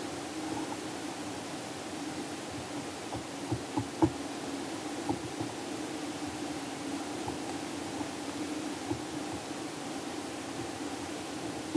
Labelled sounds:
Black Woodpecker (Dryocopus martius)
- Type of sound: drumming